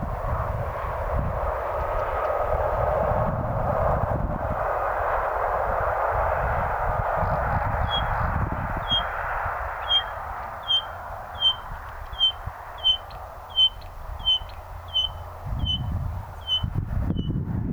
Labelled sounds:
Pririt Batis (Batis pririt)
- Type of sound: call